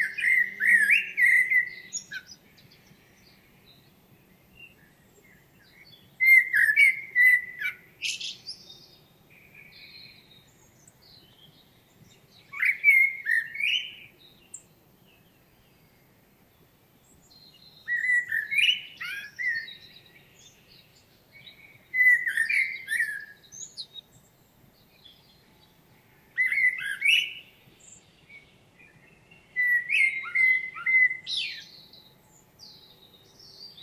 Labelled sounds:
Common Blackbird (Turdus merula)
- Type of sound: song